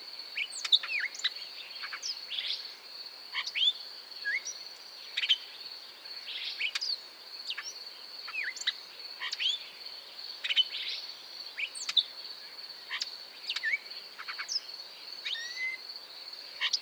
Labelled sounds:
Hooded Oriole (Icterus cucullatus)
- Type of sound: dawn song